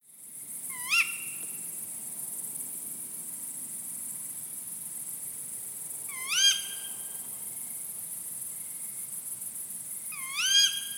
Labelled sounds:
Tawny Owl (Strix aluco)
- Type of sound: call
- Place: Saint-Léger-la-Montagne, Haute-Vienne, Nouvelle-Aquitaine, France
- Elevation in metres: 600
- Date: 2020-08-14 22:50
- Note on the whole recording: High-pass filtered (300Hz, 6dB)